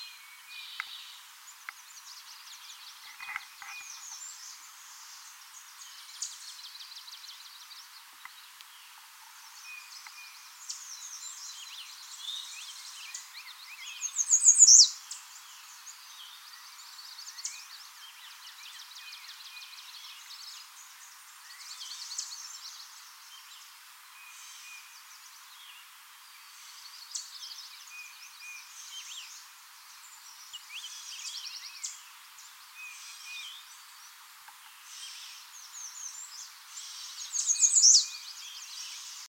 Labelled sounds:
American Redstart (Setophaga ruticilla)
- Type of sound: call